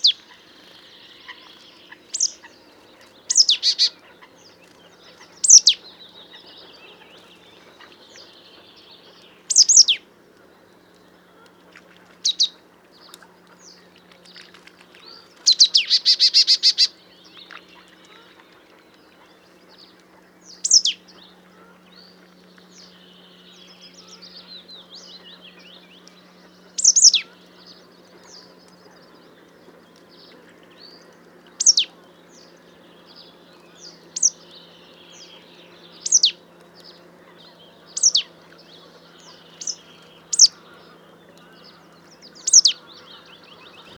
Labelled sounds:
Marsh Tit (Poecile palustris)
- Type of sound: call